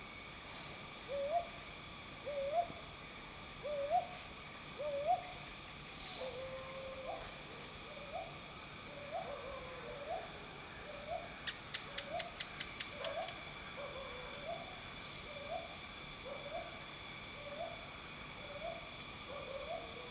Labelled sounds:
Brown Hawk-Owl (Ninox scutulata)
- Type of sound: song
- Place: eBird hotspot: Baan Maka Nature Lodge, Kaeng Krachan, Thailand
- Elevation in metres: 130
- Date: 2023-02-10 19:45